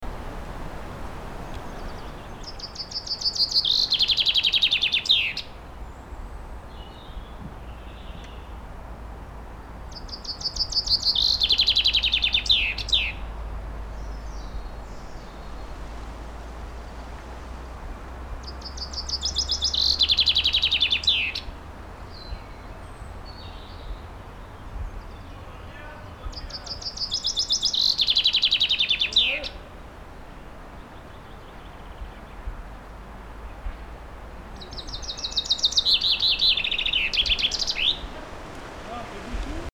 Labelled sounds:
Common Chaffinch (Fringilla coelebs)
- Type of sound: song
- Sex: male
- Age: adult
- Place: Montaigut-sur-Save, Haute-Garonne, Occitanie, France
- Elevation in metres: 190
- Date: 2021-04-25 11:30